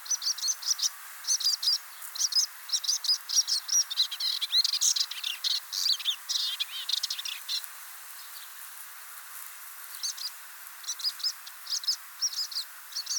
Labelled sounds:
Melodious Warbler (Hippolais polyglotta)